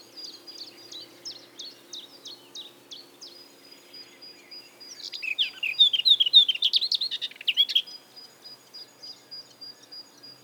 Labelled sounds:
Hume's Whitethroat (Curruca althaea)
- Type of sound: song